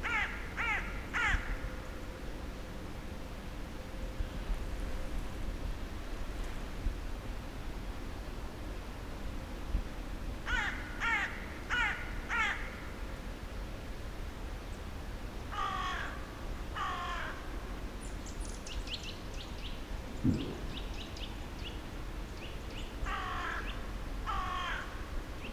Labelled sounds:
Carrion Crow (Corvus corone)
- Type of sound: alarm call